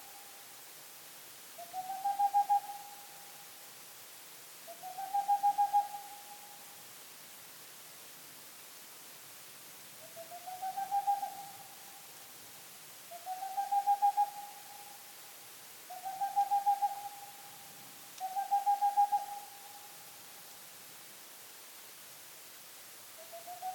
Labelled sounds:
Boreal Owl (Aegolius funereus)
- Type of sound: song